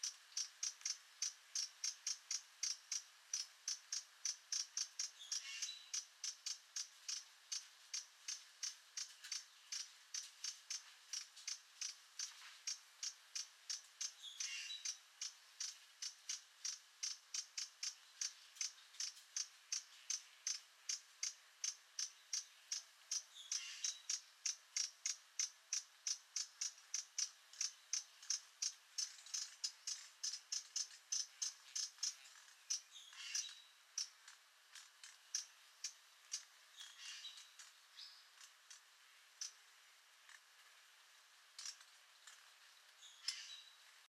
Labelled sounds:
Cinnamon Hummingbird (Amazilia rutila)
- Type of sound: call